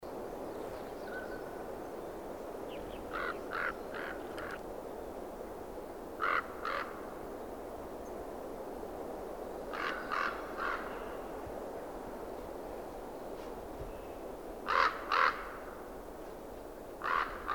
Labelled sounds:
Northern Raven (Corvus corax)
- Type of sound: call
- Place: La Corona Arriba, Sierra San Pedro Martir, Baja California, Mexico
- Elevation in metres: 2500
- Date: 2006-05-10